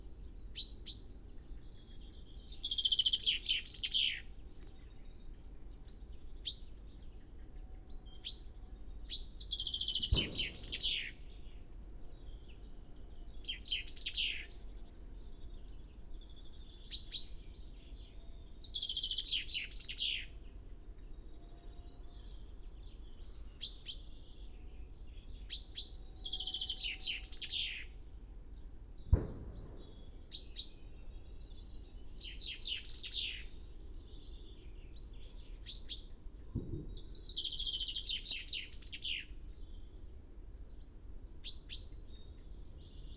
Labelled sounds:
Common Chaffinch (Fringilla coelebs)
- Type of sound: call, song
- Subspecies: coelebs
- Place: Ryedale District (near West Lutton), North Yorkshire, England, United Kingdom
- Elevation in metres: 100
- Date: 2022-03-08 07:43